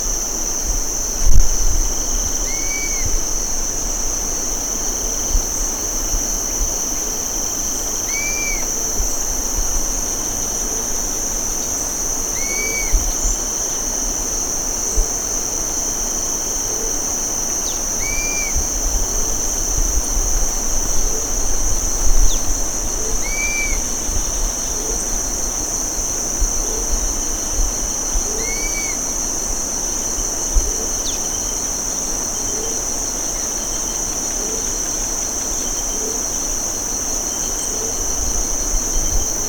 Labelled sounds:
Dusky-capped Flycatcher (Myiarchus tuberculifer)
- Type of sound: call